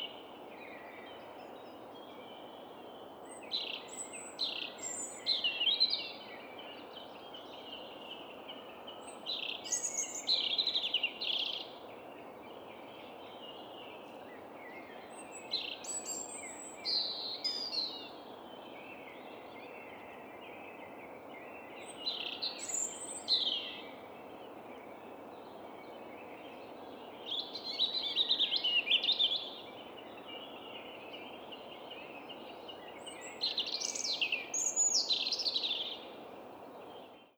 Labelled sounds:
European Robin (Erithacus rubecula)
- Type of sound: song